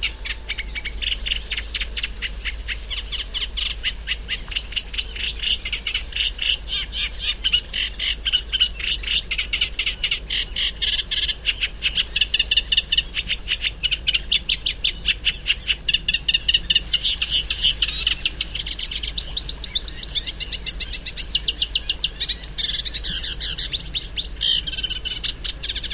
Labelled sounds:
Eurasian Reed Warbler (Acrocephalus scirpaceus)
- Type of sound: song